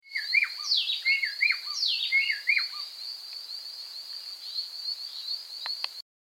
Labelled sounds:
Moustached Wren (Pheugopedius genibarbis)
- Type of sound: song
- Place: Belo Oriente, Minas Gerais, Brazil
- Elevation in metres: 260
- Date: 2014-01-17 10:00